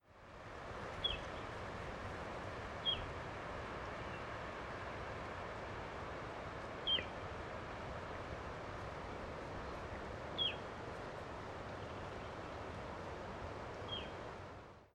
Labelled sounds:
Little Ringed Plover (Charadrius dubius)
- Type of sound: flight call
- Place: Skärjavan, Rönnholm, Nordmaling Municipality, Västerbottens län, Sweden
- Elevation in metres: 10
- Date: 2020-05-07 08:00